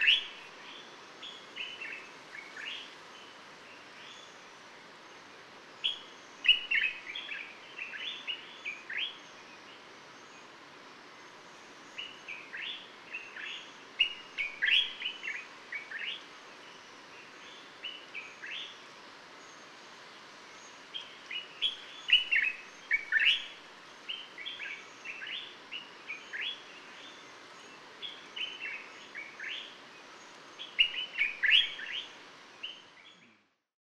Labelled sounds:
Common Bulbul (Pycnonotus barbatus)
- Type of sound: song